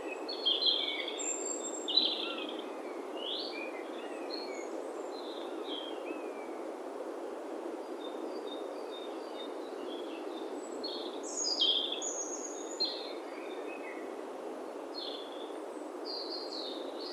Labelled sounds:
European Robin (Erithacus rubecula)
- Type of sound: song